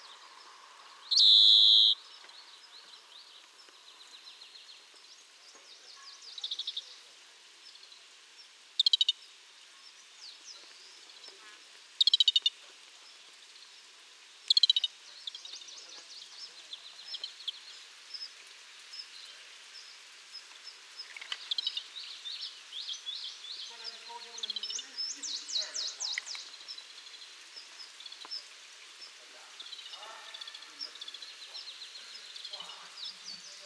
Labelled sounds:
Grey-capped Greenfinch (Chloris sinica)
- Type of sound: call, song
- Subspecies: ussuriensis
- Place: nr Xiaolongmen Nat Forest Park, Beijing, Beijing Shi, China
- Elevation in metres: 1100
- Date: 2010-06-12 08:30